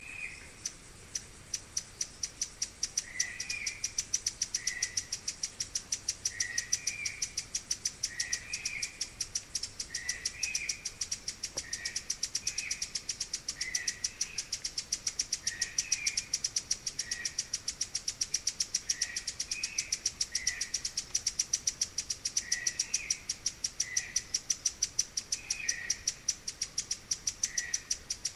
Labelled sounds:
Violet-capped Woodnymph (Thalurania glaucopis)
- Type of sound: call
- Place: Reserva Ecológica de Guapiaçu, RJ, Brazil
- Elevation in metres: 300
- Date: 2009-05-04 9:38